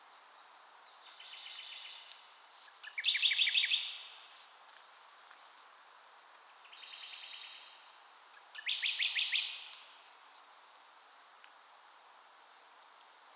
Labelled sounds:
Radde's Warbler (Phylloscopus schwarzi)
- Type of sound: song
- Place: Irkutsky District, Irkutsk Oblast, Russian Federation
- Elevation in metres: 550
- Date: 2019-06-16 18:00